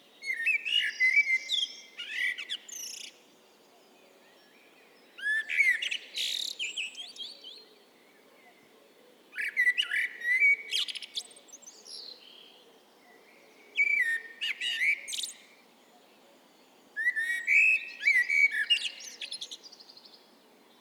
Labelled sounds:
Common Blackbird (Turdus merula)
- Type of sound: song